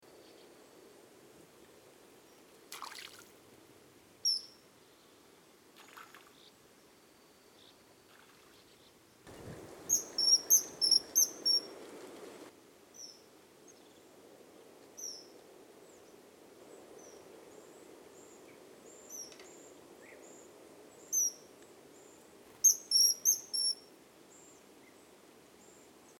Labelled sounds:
Common Kingfisher (Alcedo atthis)
- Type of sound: call
- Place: Montargil, Avis, Portalegre, Portugal
- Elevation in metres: 100
- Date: 2014-06-04 10:30